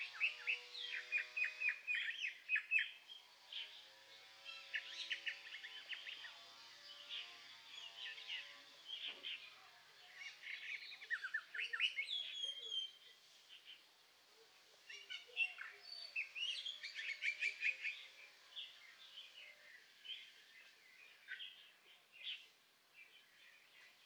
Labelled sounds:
Chinese Blackbird (Turdus mandarinus)
- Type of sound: song